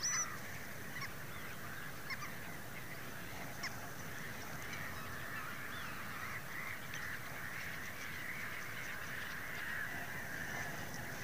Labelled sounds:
Northern Lapwing (Vanellus vanellus)